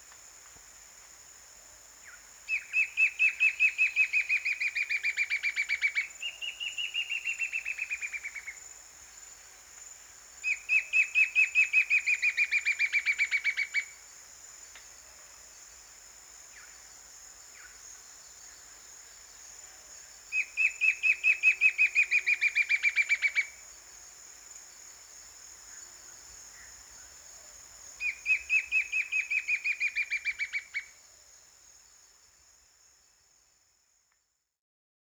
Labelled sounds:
Black-tailed Antbird (Myrmoborus melanurus)
- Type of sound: song